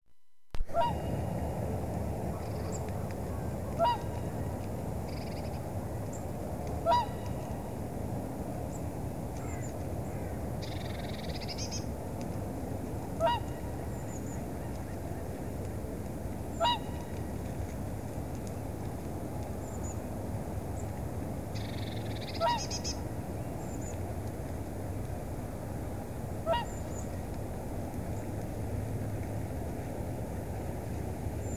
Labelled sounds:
Whooper Swan (Cygnus cygnus)
- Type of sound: call
- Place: Fanel BE, Switzerland
- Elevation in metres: 420
- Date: 2014-01-07 15:00